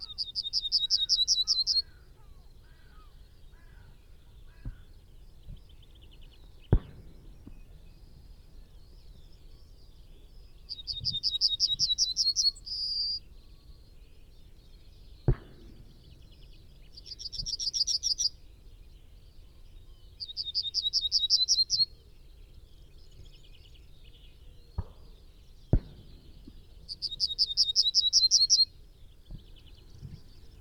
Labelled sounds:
Yellowhammer (Emberiza citrinella)
- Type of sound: song